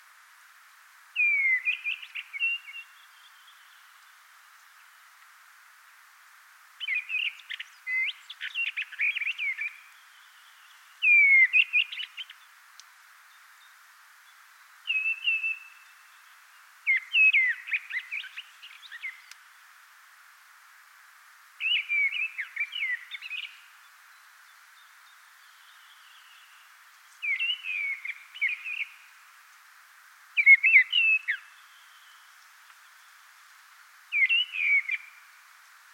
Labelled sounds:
Mistle Thrush (Turdus viscivorus)
- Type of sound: song
- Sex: male
- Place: Alappmoen, Målselv, Troms, Norway
- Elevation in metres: 80
- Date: 2018-05-05 07:00